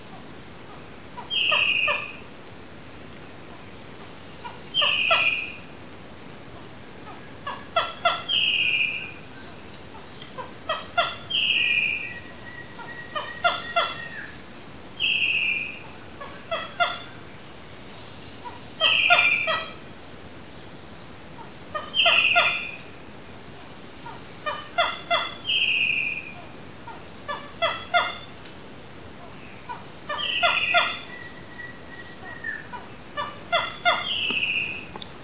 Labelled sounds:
Lined Forest Falcon (Micrastur gilvicollis)
- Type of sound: call
- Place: Reserva Natural La Isla Escondida, Orito, Putumayo, Colombia
- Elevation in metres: 850
- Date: 2019-05-04 07:00
- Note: One bird was calling naturally and then responded to playback